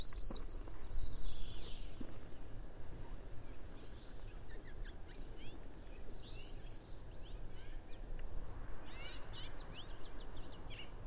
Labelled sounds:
Mongolian Finch (Bucanetes mongolicus)
- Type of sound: call, flight call
- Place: Rhongo, India
- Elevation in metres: 4200
- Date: 2023-08-11 11:30